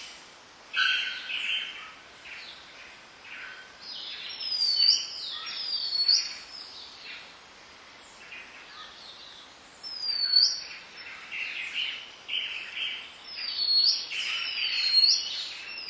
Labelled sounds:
Brazilian Laniisoma (Laniisoma elegans)
- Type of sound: song
- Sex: male
- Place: Corcovado, Ubatuba-SP, Brazil
- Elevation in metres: 70
- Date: 2017-09-14 09:43
- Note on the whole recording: Ave fantástica encontrada em baixa encosta aos pés do Pico do Corcovado, em altitude próximo de 70 metros. A ave vocalizava naturalmente em um grotão encachoeirado quando usei o playback para melhor aproximação. Imediatamente a ave pousou no sub bosque em um arbusto a 2 metros de mim e em silencio passou a me observar (enquanto eu muito nervoso o fotografava!). Logo em seguida pousou num galho um pouco mais acima e passou a emitir este canto da gravação. Aparentemente uma Oxyruncus cristatus respondia ao Laniisoma elegans, pois ambos os cantos se intercalavam sucessivamente até sumirem pela floresta. O dia estava nublado e com temperatura amena pela manhã mas fez muito sol e céu azul após as 10:00 AM